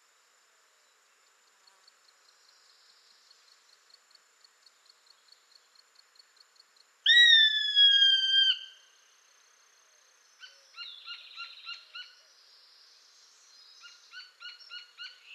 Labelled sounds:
Grey Hawk (Buteo plagiatus)
- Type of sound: call